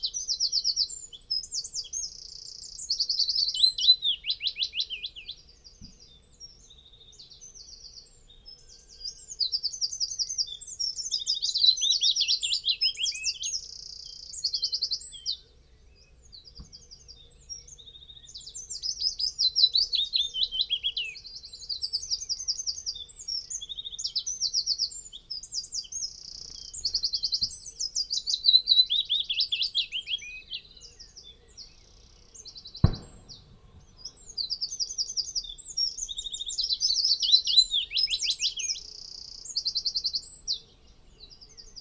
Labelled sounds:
Willow Warbler (Phylloscopus trochilus)
- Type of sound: song